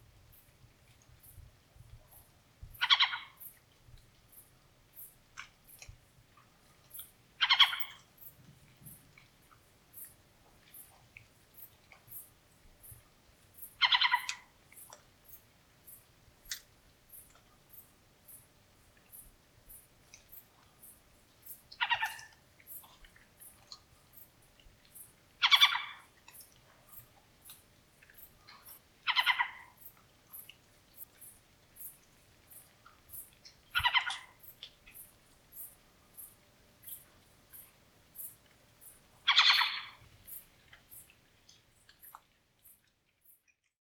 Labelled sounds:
Little Owl (Athene noctua)